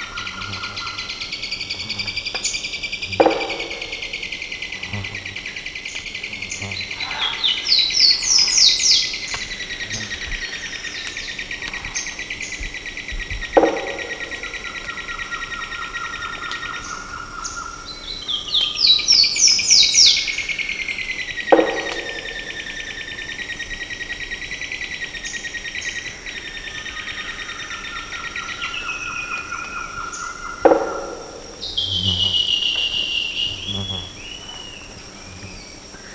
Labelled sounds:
Red-necked Woodpecker (Campephilus rubricollis)
- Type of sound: song